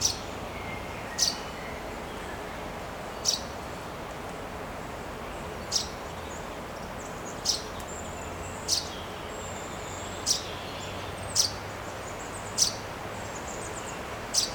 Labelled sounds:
Common Chaffinch (Fringilla coelebs)
- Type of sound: begging call